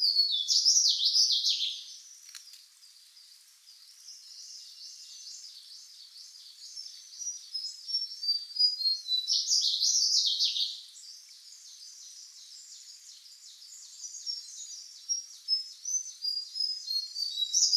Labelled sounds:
Slaty-bellied Tesia (Tesia olivea)
- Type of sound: song